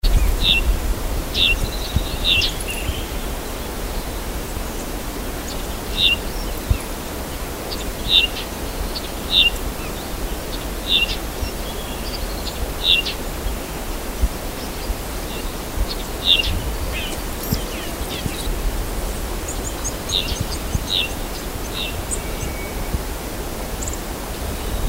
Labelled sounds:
Senegal Batis (Batis senegalensis)
- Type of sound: song
- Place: Mole National Park, Ghana
- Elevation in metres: 200
- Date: 2010-03-06
- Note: A single bird singing from atop a dead snag in open arid habitat